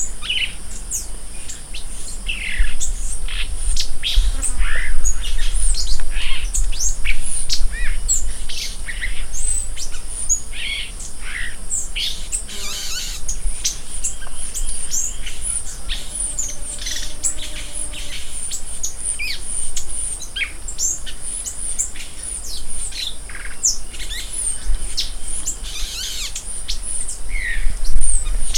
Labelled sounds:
Violaceous Euphonia (Euphonia violacea)
- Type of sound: song